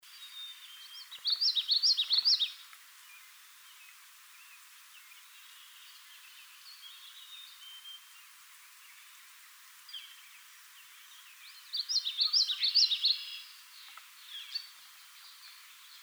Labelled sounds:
Common Yellowthroat (Geothlypis trichas)
- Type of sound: call, song
- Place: Cranberry Lake Park, Oakland County, Michigan, United States
- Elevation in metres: 300
- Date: 2016-05-03 11:00